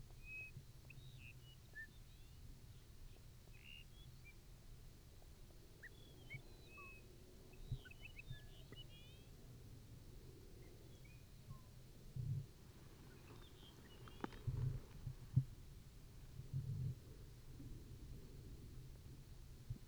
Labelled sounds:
Dupont's Lark (Chersophilus duponti)
- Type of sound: song